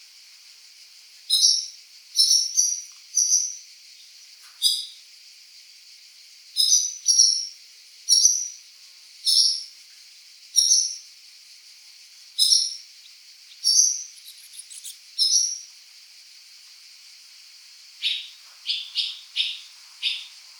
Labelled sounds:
Barn Swallow (Hirundo rustica)